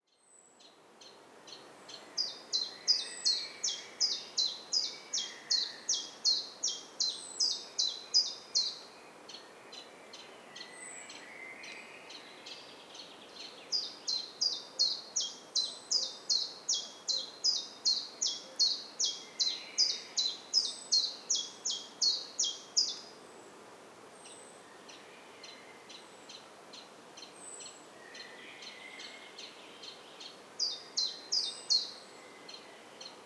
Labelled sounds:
Common Chiffchaff (Phylloscopus collybita)
- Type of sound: song
- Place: ROD Browarnik (near Tychy), Tychy, śląskie, Poland
- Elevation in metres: 260
- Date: 2021-06-16 18:40